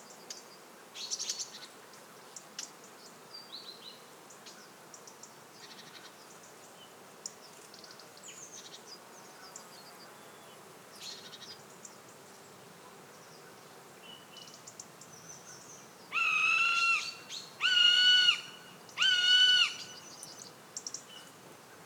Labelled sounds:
Common Buzzard (Buteo buteo)
- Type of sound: begging call